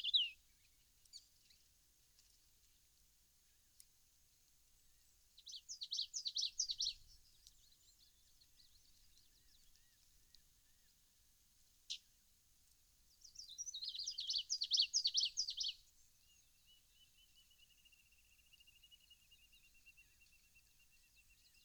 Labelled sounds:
Common Yellowthroat (Geothlypis trichas)
- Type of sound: song